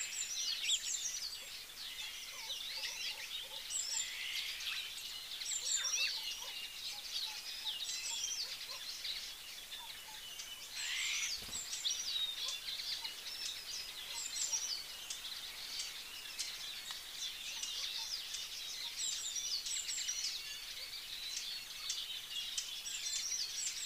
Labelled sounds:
Common Linnet (Linaria cannabina)